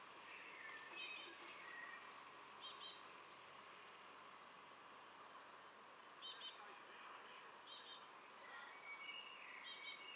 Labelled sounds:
Eurasian Blue Tit (Cyanistes caeruleus)